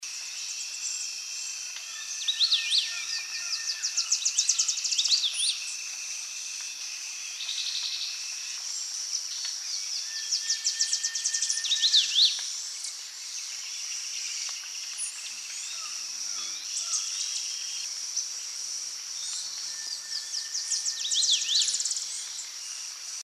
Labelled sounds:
Chestnut-shouldered Antwren (Euchrepomis humeralis)
- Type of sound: song
- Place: Parque Estadual Chandless, Santa Rosa do Purus, Acre, Brazil
- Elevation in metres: 280
- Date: 2008-08-09 11:42
- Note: DCB 632-10g